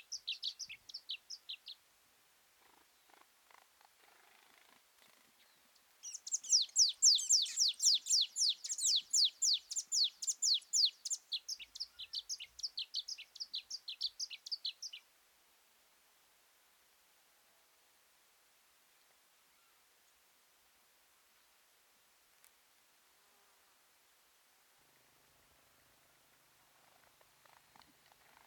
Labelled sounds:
Long-tailed Reed Finch (Donacospiza albifrons)
- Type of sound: song